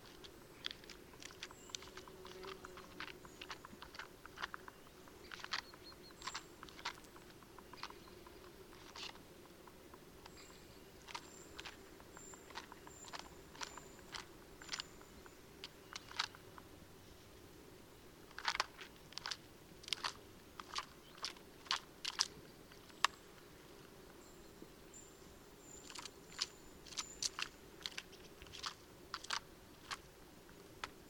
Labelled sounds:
Black Woodpecker (Dryocopus martius)